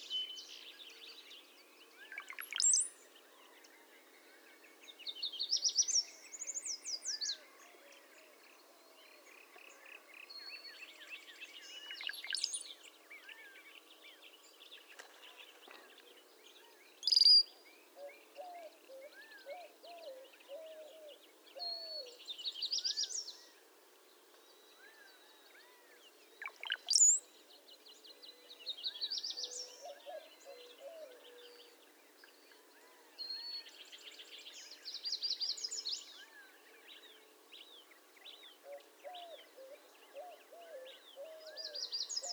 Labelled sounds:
Brown-headed Cowbird (Molothrus ater)